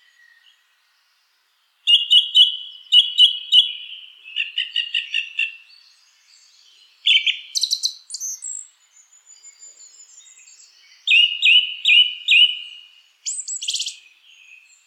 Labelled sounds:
Song Thrush (Turdus philomelos)
- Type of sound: song